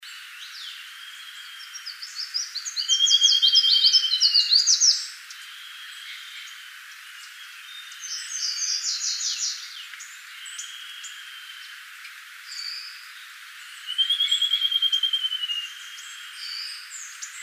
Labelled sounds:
Slaty-crowned Antpitta (Grallaricula nana)
- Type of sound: song
- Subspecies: occidentalis
- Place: R. N. Rio Blanco, Caldas, Colombia
- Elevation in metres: 2570
- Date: 2007-05-30 06:24